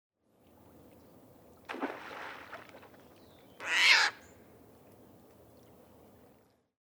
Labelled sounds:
Caspian Tern (Hydroprogne caspia)
- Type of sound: flight call, splash
- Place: Pine Island Conservation Area, Merritt Island, Florida, United States
- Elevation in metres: 0
- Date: 2014-03-10 08:26